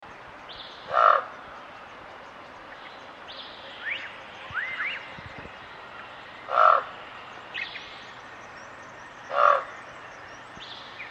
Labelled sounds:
White-necked Raven (Corvus albicollis)
- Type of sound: call
- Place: Bathurst, South Africa
- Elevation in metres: 200
- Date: 2010-09-09 7:53